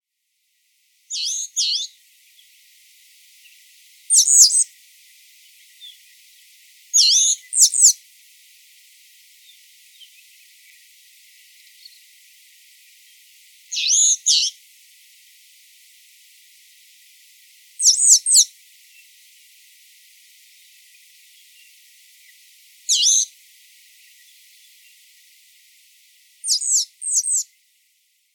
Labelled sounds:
Fiscal Flycatcher (Melaenornis silens)
- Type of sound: call
- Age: adult
- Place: JB Marks Local Municipality (near Buffelsvallei), Southern DC, North West, South Africa
- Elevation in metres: 1400
- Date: 2021-05-30 14:30
- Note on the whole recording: Bird calling from thorn trees. Noise reduced